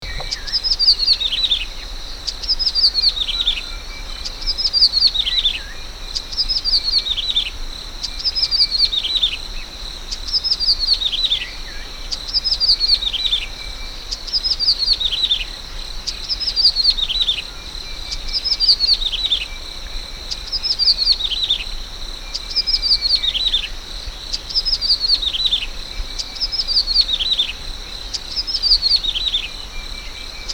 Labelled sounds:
Yellow-bellied Prinia (Prinia flaviventris)
- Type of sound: song
- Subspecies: sonitans
- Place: Emei Feng, Fujian, China
- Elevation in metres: 950
- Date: 2014-06-16 06:00